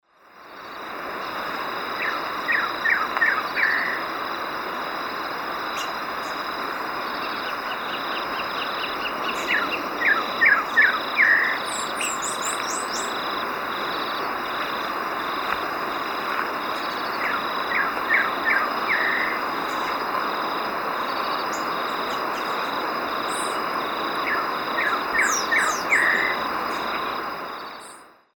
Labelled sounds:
Blue-grey Saltator (Saltator coerulescens)
- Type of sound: song
- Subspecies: azarae
- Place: Zamora-Chinchipe: Río Mayo, Ecuador
- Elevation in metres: 700